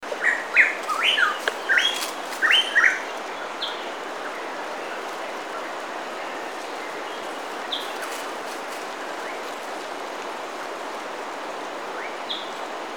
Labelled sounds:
Northern Variable Pitohui (Pitohui kirhocephalus)
- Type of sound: song
- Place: Road to Arfak Mountains, Indonesia
- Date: 2019-08-12 11:25